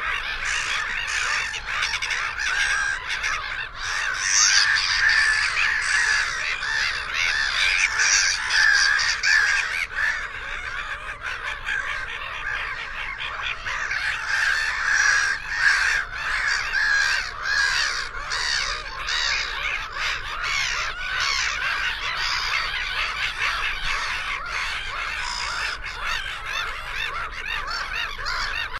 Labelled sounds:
Black-headed Gull (Chroicocephalus ridibundus)
- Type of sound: call